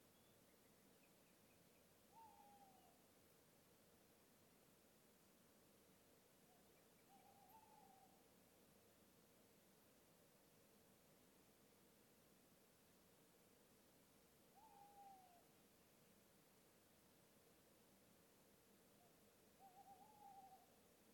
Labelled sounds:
Tawny Owl (Strix aluco)
- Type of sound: song
- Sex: male
- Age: adult
- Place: Coudray, Mayenne, Pays de la Loire, France
- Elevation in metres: 70
- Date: 2000-04-28 23:30